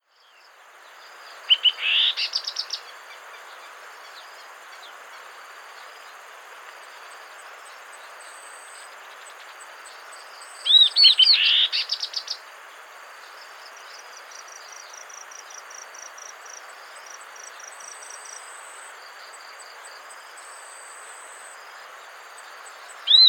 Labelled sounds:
Chestnut-capped Babbler (Timalia pileata)
- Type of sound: song
- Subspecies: smithi
- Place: Lai Ngao (near Muang Yai), Wiang Kaen District, Chiang Rai, Thailand
- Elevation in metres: 340
- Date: 2023-08-15 18:40